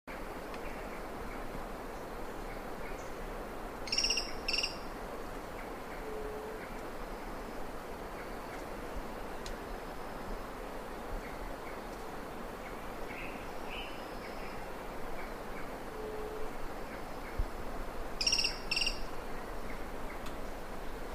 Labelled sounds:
Drab-breasted Bamboo Tyrant (Hemitriccus diops)
- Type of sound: song
- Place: Rio Tigre, Guatambu, Santa Catarina, Brazil
- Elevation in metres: 290
- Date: 2008-09-23